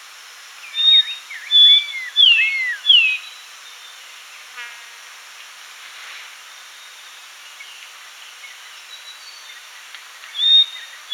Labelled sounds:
Black-winged Cuckooshrike (Lalage melaschistos)
- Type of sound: song